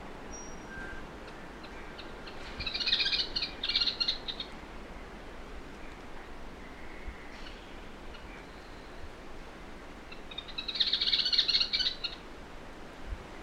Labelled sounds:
Sierra de Lema Flycatcher (Mionectes roraimae)
- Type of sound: song
- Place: Caracaraí, Roraima, Brazil
- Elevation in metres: 700
- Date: 2016-02-02 07:00